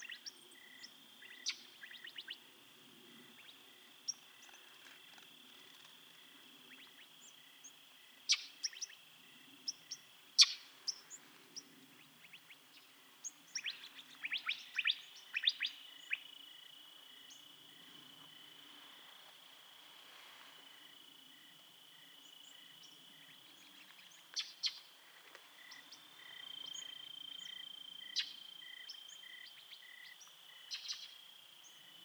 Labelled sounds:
Curve-billed Thrasher (Toxostoma curvirostre)
- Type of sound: call